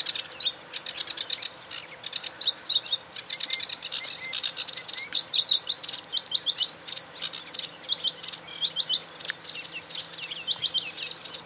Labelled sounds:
Sedge Warbler (Acrocephalus schoenobaenus)
- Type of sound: song